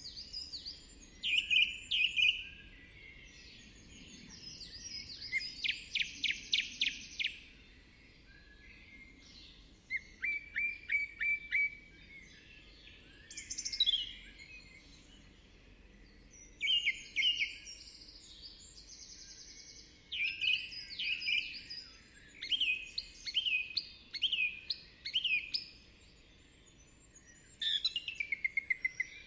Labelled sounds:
Song Thrush (Turdus philomelos)
- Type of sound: song